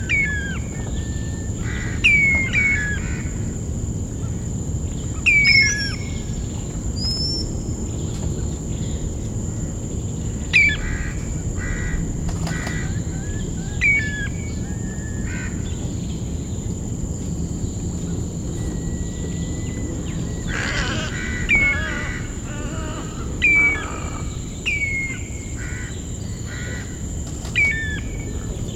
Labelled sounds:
Common Redshank (Tringa totanus)
- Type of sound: call
- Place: Sungei Buloh Wetland Reserve, Singapore
- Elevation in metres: 10
- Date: 2021-10-02 09:30